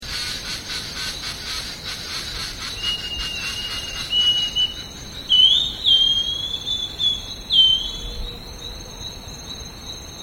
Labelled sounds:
Brown-winged Schiffornis (Schiffornis turdina)
- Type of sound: song
- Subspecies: steinbachi
- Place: Serranía Pilón, Pilón Lajas Biosphere Reserve, Beni, Bolivia
- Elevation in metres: 350
- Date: 1998-02-07 8:25
- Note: After playback. At 700 m. LNS #88045